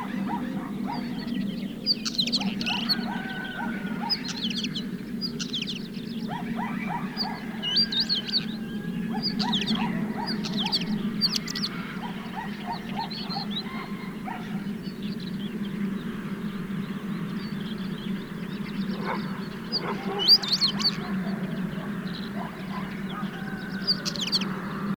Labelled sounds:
Northern Wheatear (Oenanthe oenanthe)
- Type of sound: song